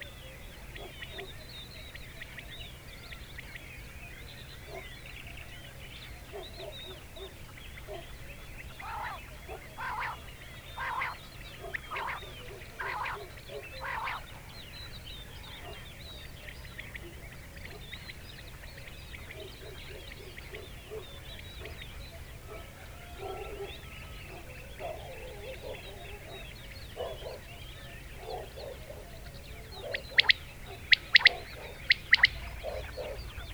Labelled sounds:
Common Quail (Coturnix coturnix)
- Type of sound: song